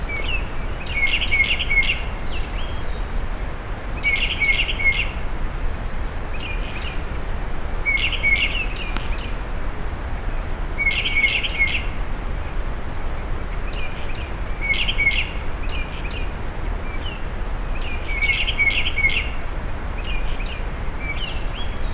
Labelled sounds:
Brown Bullfinch (Pyrrhula nipalensis)
- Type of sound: song
- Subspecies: ricketti
- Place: Longcanggou, Yingjing, Sichuan, China
- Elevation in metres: 1400
- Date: 2017-04-21 18:30
- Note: A flock of birds perching on top of a few conifers, there are different sound recordings of the same flock, this sounds more like a song